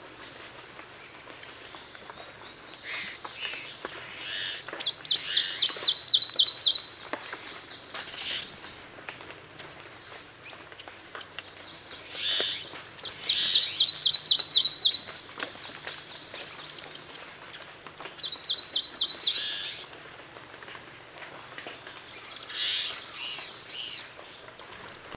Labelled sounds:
Rufous-crowned Greenlet (Hylophilus poicilotis)